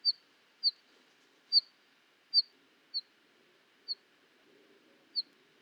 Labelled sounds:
Northern Wheatear (Oenanthe oenanthe)
- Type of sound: alarm call, call, flight call
- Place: Le Reposoir, Haute-Savoie, Auvergne-Rhône-Alpes, France
- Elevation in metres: 2100
- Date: 2020-06-08 7:00